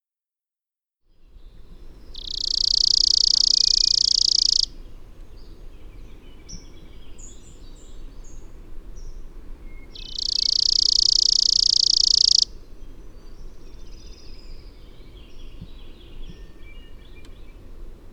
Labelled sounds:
Chipping Sparrow (Spizella passerina)
- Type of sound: song
- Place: Bulkley-Nechako F (near Vanderhoof), Bulkley-Nechako, British Columbia, Canada
- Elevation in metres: 750
- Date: 2018-05-21 12:00
- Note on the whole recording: Recorded overhead in a spruce tree